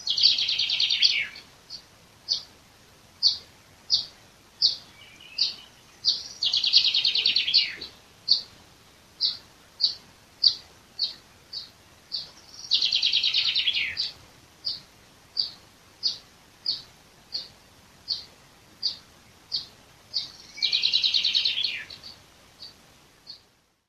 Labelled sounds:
Eastern Bonelli's Warbler (Phylloscopus orientalis)
- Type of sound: call